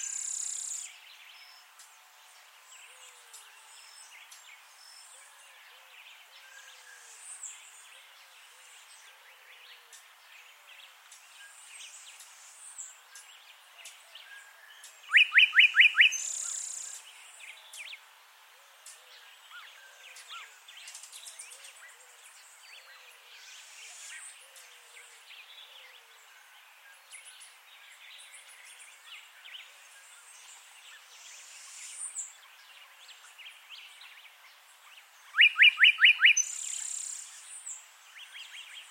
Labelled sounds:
Puerto Rican Bullfinch (Melopyrrha portoricensis)
- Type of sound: song